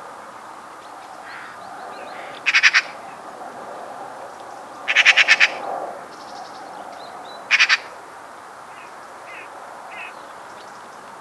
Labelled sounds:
Eurasian Magpie (Pica pica)
- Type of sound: call